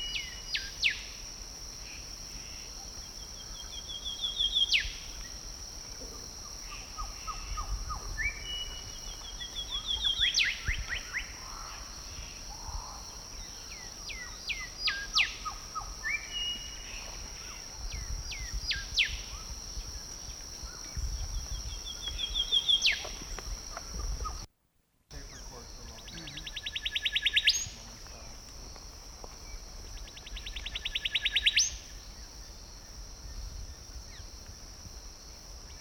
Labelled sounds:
White-bellied Whistler (Pachycephala leucogastra)
- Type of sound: song